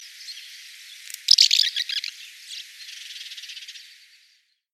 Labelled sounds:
Common House Martin (Delichon urbicum)
- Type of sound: flight call
- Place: Rogliano, Haute-Corse, Corse, France
- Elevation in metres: 0
- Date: 2015-05-13 06:30